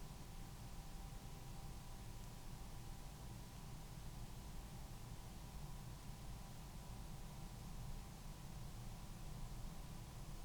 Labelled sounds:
Tawny Owl (Strix aluco)